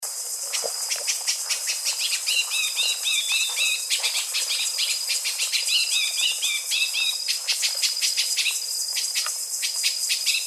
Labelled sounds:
Red-crowned Ant Tanager (Habia rubica)
- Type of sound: call
- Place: Poço Preto trail, Iguaçu NP, Parana state, Brazil
- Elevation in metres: 200
- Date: 2011-02-17 08:50
- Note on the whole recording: Response to playback from male about 4m up in understory of primary temperate forest. Part of a mixed-species flock